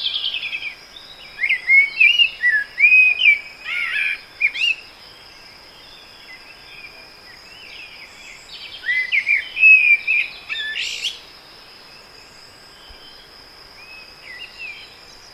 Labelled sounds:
Common Blackbird (Turdus merula)
- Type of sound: song